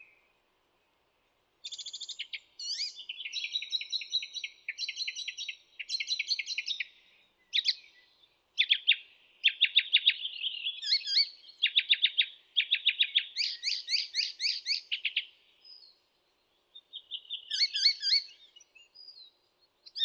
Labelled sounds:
Icterine Warbler (Hippolais icterina)
- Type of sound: song